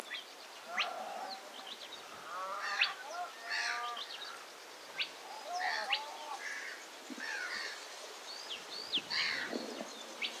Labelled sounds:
Spotted Crake (Porzana porzana)
- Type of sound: song
- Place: Enköping Municipality, Uppsala län, Sweden
- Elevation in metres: 0
- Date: 2021-06-15 14:00
- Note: High pass 500 hz - some background noise reduction